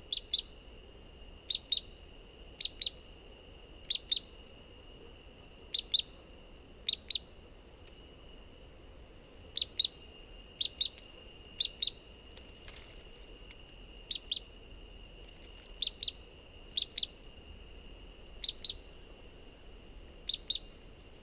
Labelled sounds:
Scaled Antbird (Drymophila squamata)
- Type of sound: call